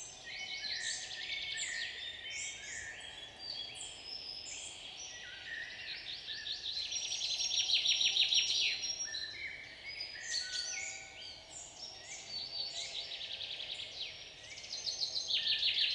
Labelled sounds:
Common Chaffinch (Fringilla coelebs)
- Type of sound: song